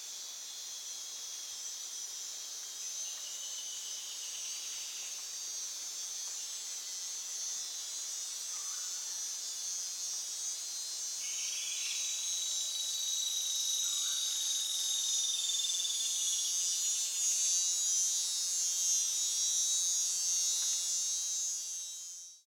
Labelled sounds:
White-chested Puffbird (Malacoptila fusca)
- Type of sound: song